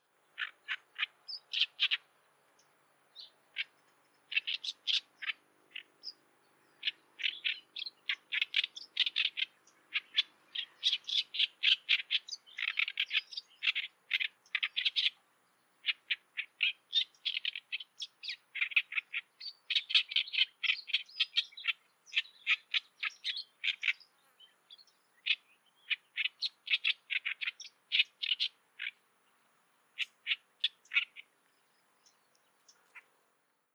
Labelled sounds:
Oriental Reed Warbler (Acrocephalus orientalis)
- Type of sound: song
- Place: That Luang lake & fields, Vientiane Prefecture, Laos
- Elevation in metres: 160
- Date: 2020-11-06 08:30